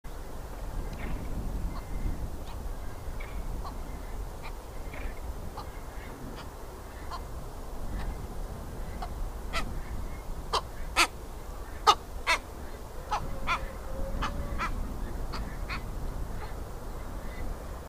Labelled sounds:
Western Cattle Egret (Bubulcus ibis)
- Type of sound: flight call
- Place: espartinas, sevilla, andalucía, Spain
- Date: 2017-01-20